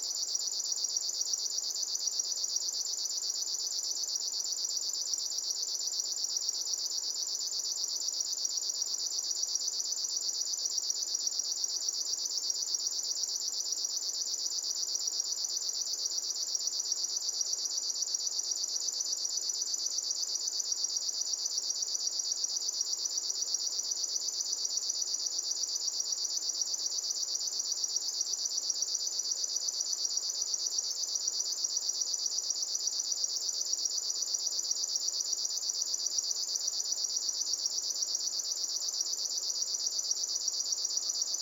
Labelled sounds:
River Warbler (Locustella fluviatilis)
- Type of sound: song